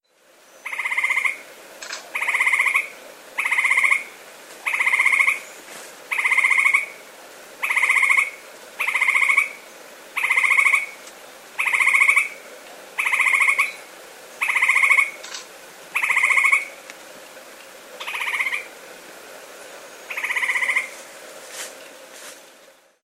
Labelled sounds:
White-crowned Tapaculo (Scytalopus atratus)
- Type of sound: song
- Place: PRN Barbas -Bremen // Sendero Yarumal, Colombia
- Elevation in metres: 1700
- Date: 2019-03-15 11:30